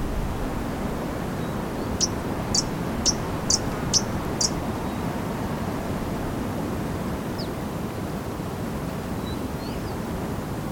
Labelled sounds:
Sparkling Violetear (Colibri coruscans)
- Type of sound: song